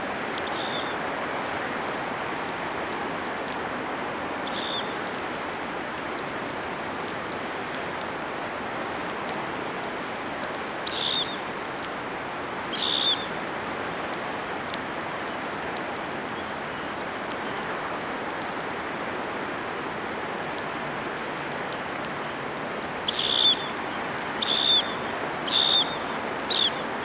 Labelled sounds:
Dunlin (Calidris alpina)
- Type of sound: call, flight call, nocturnal flight call
- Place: Ouessant, Finistère, Bretagne, France
- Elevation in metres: 30
- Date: 2020-08-18 01:00